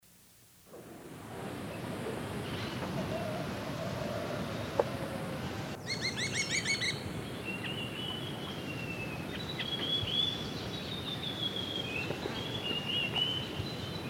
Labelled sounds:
Bar-bellied Woodpecker (Veniliornis nigriceps)
- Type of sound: calls
- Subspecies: equifasciatus
- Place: Carchi: Loma Laurel, Ecuador
- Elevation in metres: 2350
- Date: 1997-08-13 7:50